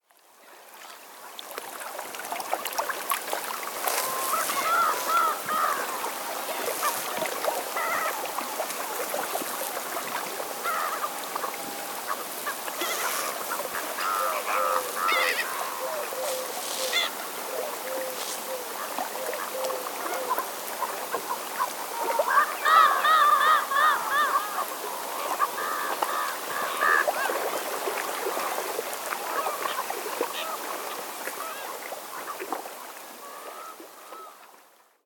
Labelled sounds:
Slender-billed Gull (Chroicocephalus genei)
- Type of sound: call
- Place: Ravenna (near Marina Romea), Provincia di Ravenna, Emilia-Romagna, Italy
- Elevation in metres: 0
- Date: 2020-03-07 10:30